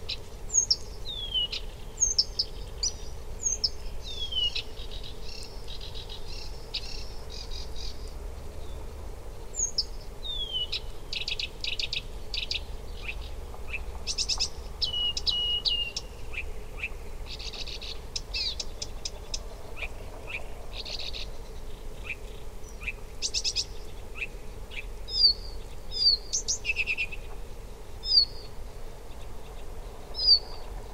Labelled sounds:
Blyth's Reed Warbler (Acrocephalus dumetorum)